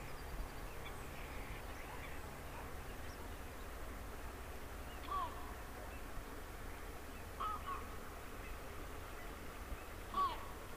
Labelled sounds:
Eurasian Bittern (Botaurus stellaris)
- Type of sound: nocturnal flight call
- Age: adult
- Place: Gmina Żytno, Powiat radomszczański, województwo łódzkie, Poland
- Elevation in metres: 220
- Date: 2020-03-18 19:00
- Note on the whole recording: Two individuals flying over the ponds